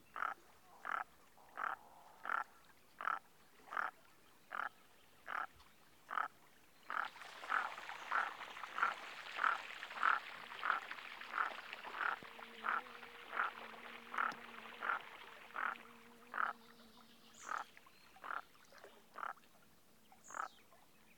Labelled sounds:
Common Merganser (Mergus merganser)
- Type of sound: alarm call
- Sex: female
- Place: Västra Ängsö, Västmanlands län, Sweden
- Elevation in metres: 10
- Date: 2016-06-05 05:40
- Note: Calls from a female with four chicks in the water close to the shore, while they fled away from me